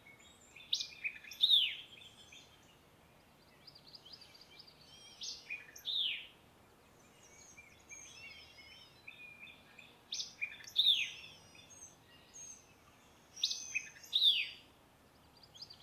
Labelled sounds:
White-eyed Vireo (Vireo griseus)
- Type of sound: song